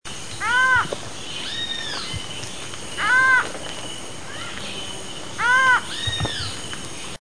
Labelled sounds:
Variable Antshrike (Thamnophilus caerulescens)
- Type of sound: call
- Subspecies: cearensis
- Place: Araçoiaba, Araçoiaba, Pernambuco, Brazil
- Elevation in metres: 170
- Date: 2009-09-20 05:00